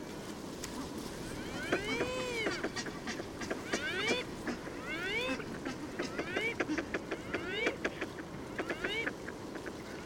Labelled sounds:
Common Pochard (Aythya ferina)